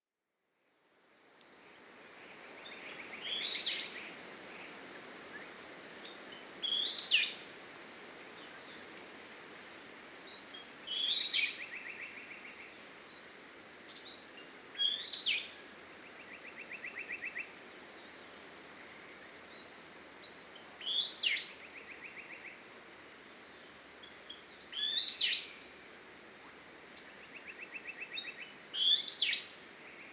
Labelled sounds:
Eastern Bristlebird (Dasyornis brachypterus)
- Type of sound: song
- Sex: male
- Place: Barren Grounds, New South Wales, Australia
- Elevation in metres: 600
- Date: 2013-11-24 10:30